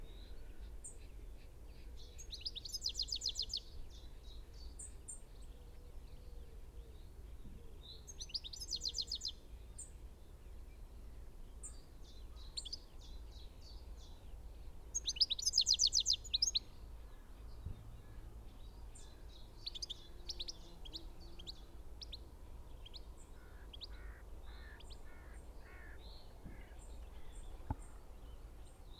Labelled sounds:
European Goldfinch (Carduelis carduelis)
- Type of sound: call, flight call, song
- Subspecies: carduelis
- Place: Ryedale District, (near West Lutton), North Yorkshire, England, United Kingdom
- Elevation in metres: 100
- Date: 2021-04-29 08:22